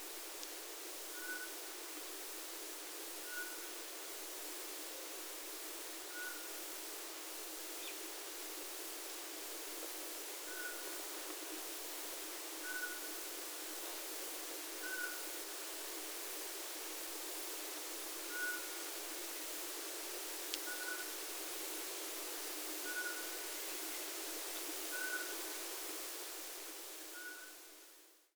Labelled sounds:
Eurasian Pygmy Owl (Glaucidium passerinum)
- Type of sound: song